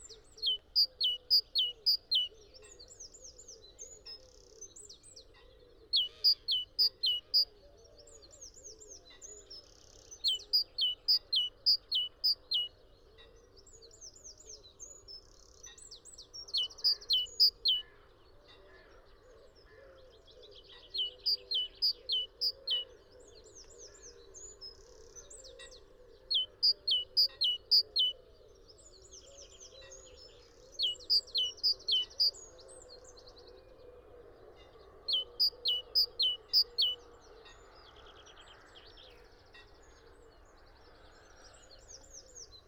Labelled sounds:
Great Tit (Parus major)
- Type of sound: song